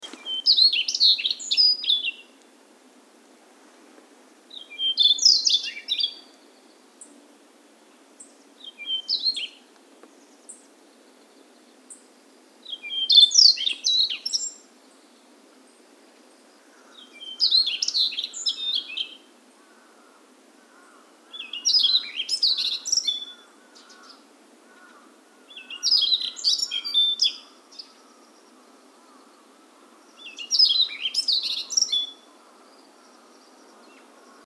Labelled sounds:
Siberian Rubythroat (Calliope calliope)
- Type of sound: song
- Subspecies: camtschatkensis
- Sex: male
- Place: Field Inn, Lake Furen, Nemuro, Hokkaido Prefecture, Japan
- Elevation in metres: 5
- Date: 2013-06-23 04:48